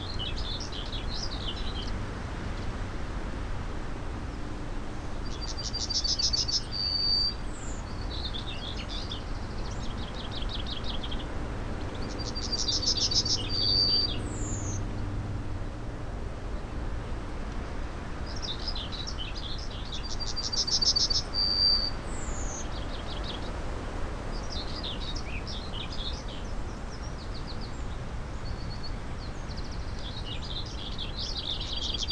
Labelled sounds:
Common Chiffchaff (Phylloscopus collybita)